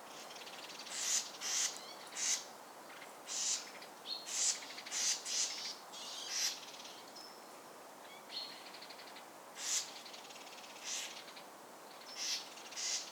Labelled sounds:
Krüper's Nuthatch (Sitta krueperi)
- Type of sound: alarm call